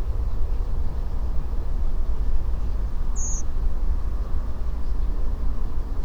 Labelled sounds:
Redwing (Turdus iliacus)
- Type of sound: nocturnal flight call
- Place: Copper Lane, Meath, County Meath, Ireland
- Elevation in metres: 90
- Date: 2022-11-29 06:00